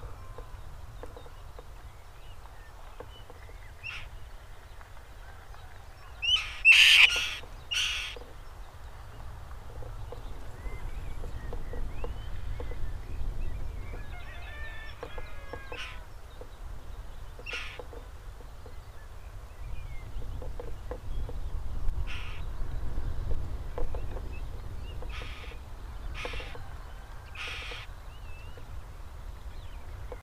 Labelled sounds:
Black-winged Kite (Elanus caeruleus)